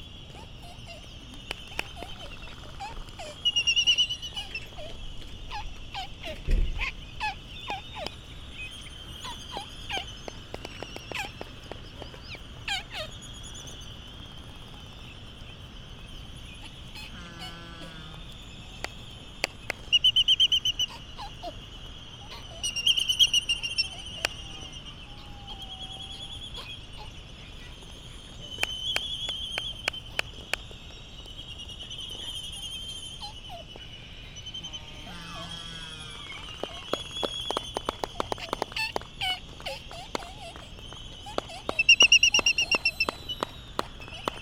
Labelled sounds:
Laysan Albatross (Phoebastria immutabilis)